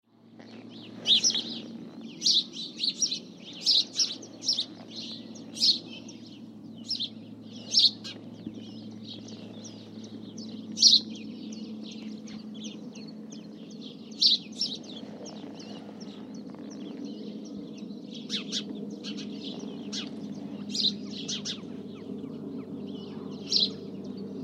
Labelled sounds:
House Sparrow (Passer domesticus)
- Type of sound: call, song
- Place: Otero de Sariegos, Villafáfila, Zamora, Castilla y León, Spain
- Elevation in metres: 700
- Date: 2023-02-17 09:00